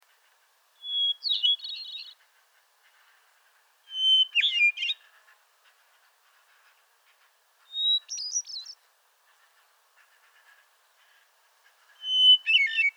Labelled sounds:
Hermit Thrush (Catharus guttatus)
- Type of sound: song
- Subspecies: auduboni
- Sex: male
- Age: adult
- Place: Clark Peak area, Pinaleño Mountains, Graham County, Arizona, United States
- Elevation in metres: 2700
- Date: 2020-06-10 18:00
- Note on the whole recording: 4-7 m up, doing a little foraging, changing perches a half dozen times; I could hear a soft chuffing, e.g., from 1:30 to 1:55, and wondered if there were young in the nest; individual no 1 of two recorded this evening